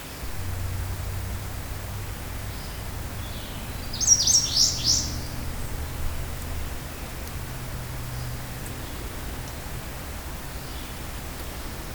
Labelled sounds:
Indigo Bunting (Passerina cyanea)
- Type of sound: song
- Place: Rocky Top, Anderson County, Tennessee, United States
- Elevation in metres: 550
- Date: 2016-05-03 15:00